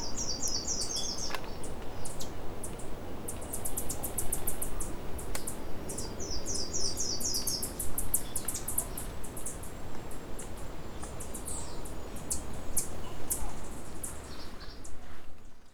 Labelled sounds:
Rufous-throated Tanager (Ixothraupis rufigula)
- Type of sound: call